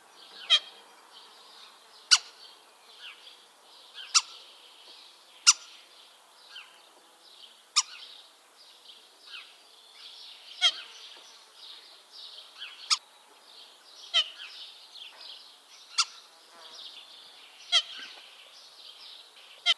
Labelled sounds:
Common Starling (Sturnus vulgaris)